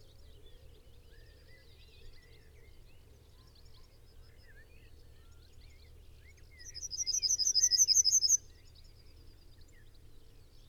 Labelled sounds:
Yellowhammer (Emberiza citrinella)
- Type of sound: song